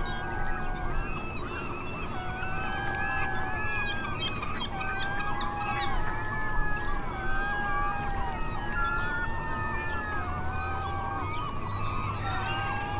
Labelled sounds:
Glaucous-winged Gull (Larus glaucescens)
- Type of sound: call